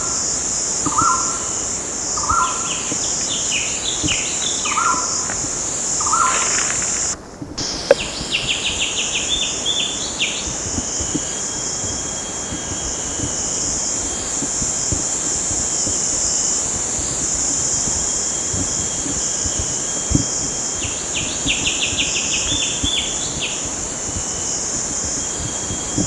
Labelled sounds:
Greyish-crowned Leafbird (Chloropsis lazulina)
- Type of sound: song